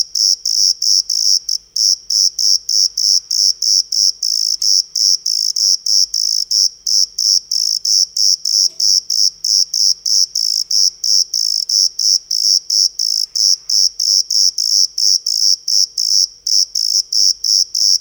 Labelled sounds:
Eumodicogryllus bordigalensis
- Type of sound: calling song